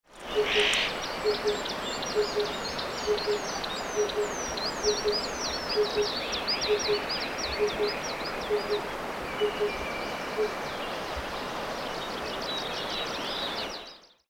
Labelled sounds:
Oriental Cuckoo (Cuculus optatus)
- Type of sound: song
- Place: Katonkaragay District, East Kazakhstan Province, Kazakhstan
- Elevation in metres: 1100
- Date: 2013-07-05 08:00